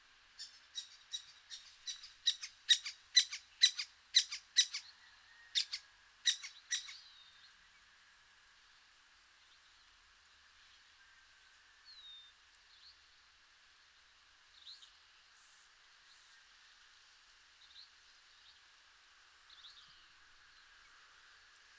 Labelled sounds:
Golden-cheeked Woodpecker (Melanerpes chrysogenys)
- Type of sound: begging call, song
- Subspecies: flavinuchus
- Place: Tacámbaro, Michoacán, Mexico
- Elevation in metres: 1300
- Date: 2020-07-11 16:00